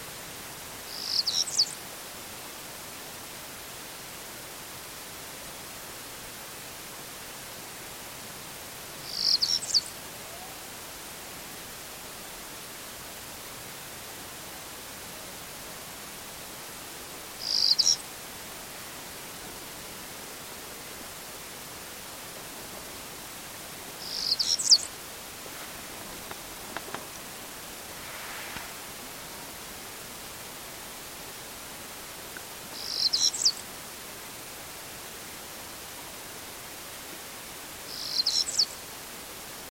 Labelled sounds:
Cinnamon-breasted Bunting (Emberiza tahapisi)
- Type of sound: call
- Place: Graaff-Reinet, Western District, Eastern Cape, South Africa
- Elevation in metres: 950
- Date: 2017-08-23 15:00